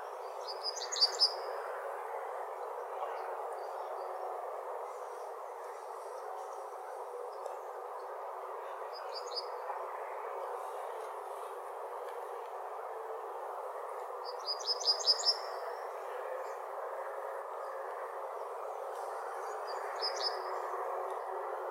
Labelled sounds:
Yellowhammer (Emberiza citrinella)